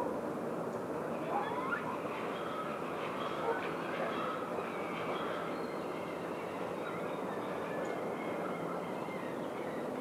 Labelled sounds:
Plain Chachalaca (Ortalis vetula)
- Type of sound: song